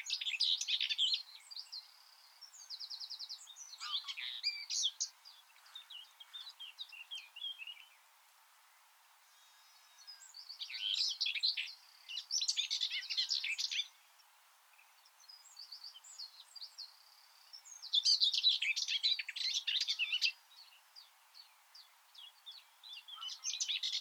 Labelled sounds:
Common Whitethroat (Curruca communis)
- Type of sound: song